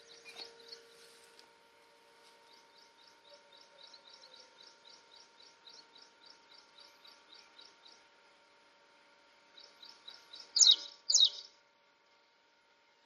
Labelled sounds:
Ashy Prinia (Prinia socialis)